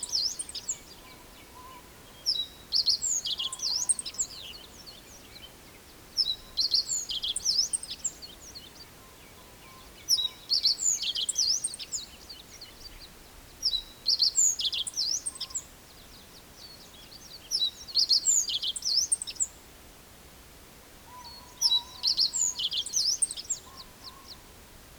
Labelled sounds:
Meadow Bunting (Emberiza cioides)